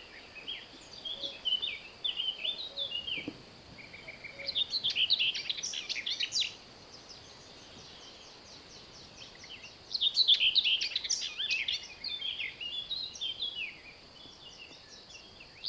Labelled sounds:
Common Whitethroat (Curruca communis)